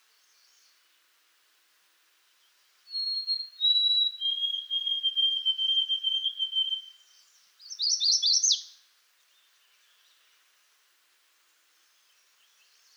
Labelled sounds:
White-throated Sparrow (Zonotrichia albicollis)
- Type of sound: song